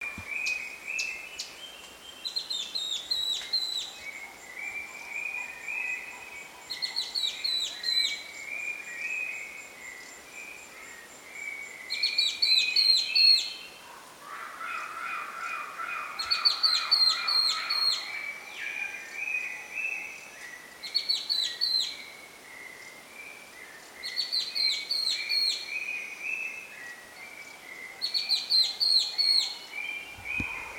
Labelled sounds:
Black-throated Antbird (Myrmophylax atrothorax)
- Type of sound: call, song
- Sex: female, male
- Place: Sistemas de Trilhas do PPBio, Parque Nacional do Viruá, Caracaraí, Roraima, Brazil
- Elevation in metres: 80
- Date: 2018-03-13 06:30